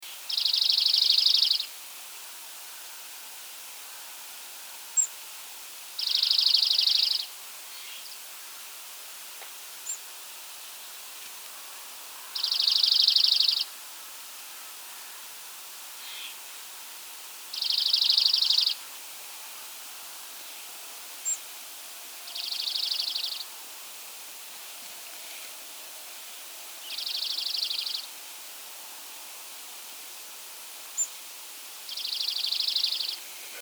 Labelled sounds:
Dark-eyed Junco (Junco hyemalis)
- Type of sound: song
- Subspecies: caniceps
- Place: Genesee Mountain Park, Jefferson County, Colorado, United States
- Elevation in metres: 2500
- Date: 2015-04-27 06:54